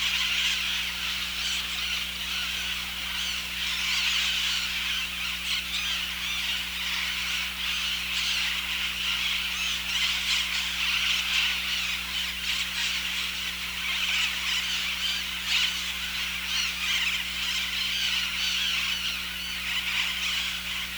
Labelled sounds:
Blue-crowned Parakeet (Thectocercus acuticaudatus)
- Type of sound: flight call